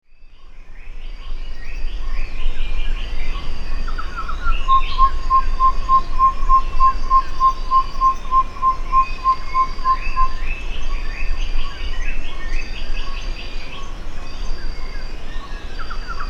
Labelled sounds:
Black-throated Babbler (Stachyris nigricollis)
- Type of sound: song
- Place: SAFE project, Sabah, Borneo, Malaysia
- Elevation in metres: 400